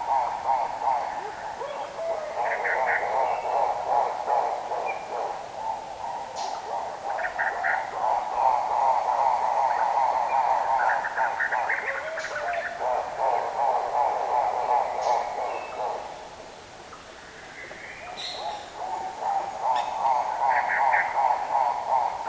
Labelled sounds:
Livingstone's Turaco (Tauraco livingstonii)
- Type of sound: call